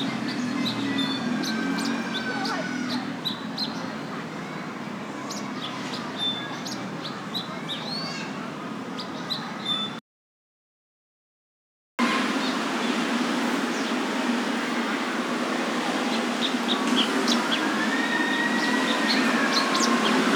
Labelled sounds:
Black Bulbul (Hypsipetes leucocephalus)
- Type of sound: song